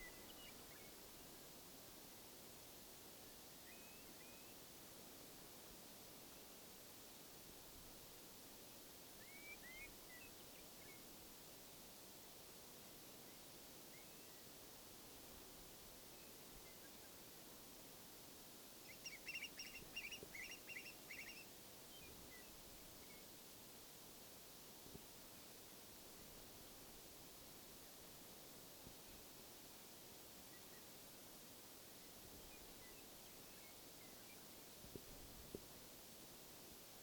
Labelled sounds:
Long-billed Curlew (Numenius americanus)